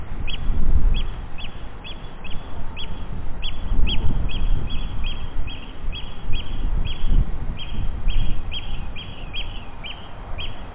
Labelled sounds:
Eurasian Oystercatcher (Haematopus ostralegus)
- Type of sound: call, nocturnal flight call
- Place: Lokeren, Oost-Vlaanderen, Vlaanderen, Belgium
- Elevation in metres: 10
- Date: 2020-07-03 04:00